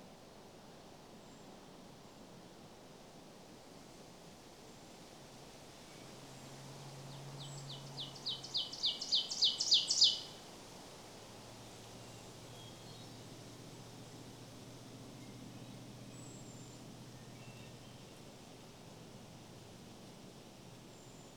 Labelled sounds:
Ovenbird (Seiurus aurocapilla)
- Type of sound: song